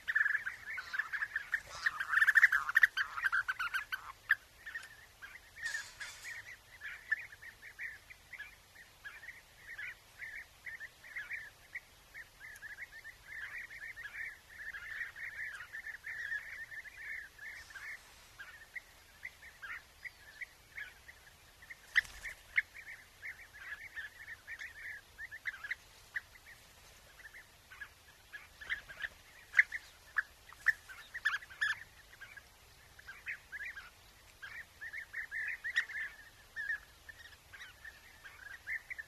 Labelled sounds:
European Bee-eater (Merops apiaster)